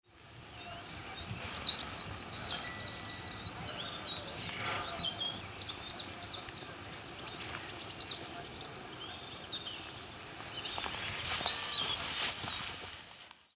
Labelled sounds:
Greenish Warbler (Phylloscopus trochiloides)
- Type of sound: call
- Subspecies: trochiloides
- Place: Chelela, Paro, Bhutan
- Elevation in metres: 3900
- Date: 2018-06-09 16:00